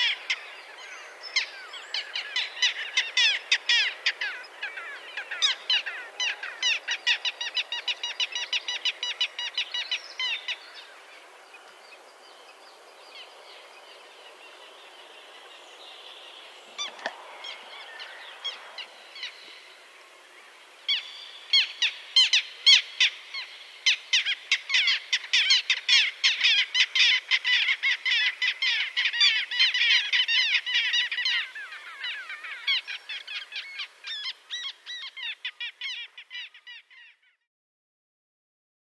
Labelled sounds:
Little Gull (Hydrocoloeus minutus)